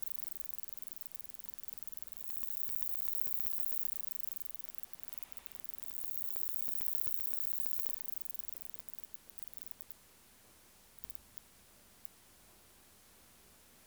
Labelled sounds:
Eurasian meadow katydid (Conocephalus dorsalis)
- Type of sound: calling song